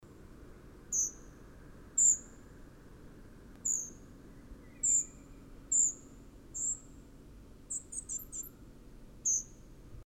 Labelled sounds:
Mediterranean Flycatcher (Muscicapa tyrrhenica)
- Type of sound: song
- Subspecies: balearica
- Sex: male
- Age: adult
- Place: Minorca (near Ciutadella de Menorca), Illes Balears, Illes Balears, Spain
- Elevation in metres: 10
- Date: 2016-05-28 07:30